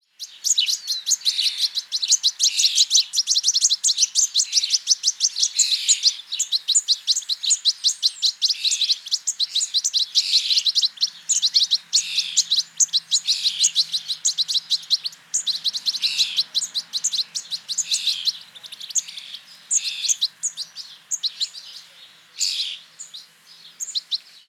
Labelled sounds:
European Goldfinch (Carduelis carduelis)
- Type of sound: begging call, call
- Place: Scottsdale, Dorset Council, Tasmania, Australia
- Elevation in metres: 200
- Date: 2020-11-18 09:00
- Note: Two juveniles begging